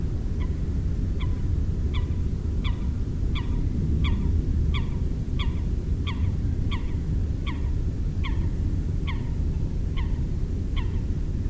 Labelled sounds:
Eurasian Coot (Fulica atra)
- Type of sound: call
- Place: 's-Gravenzande, Westland, Zuid-Holland, Netherlands
- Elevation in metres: 0
- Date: 2021-06-14 02:48